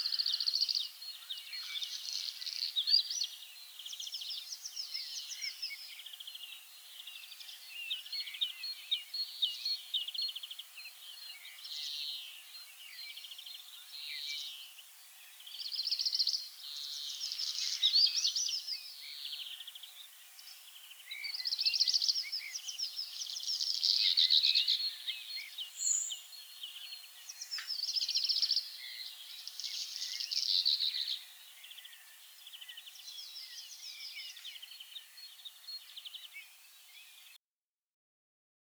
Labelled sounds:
Black Redstart (Phoenicurus ochruros)
- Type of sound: song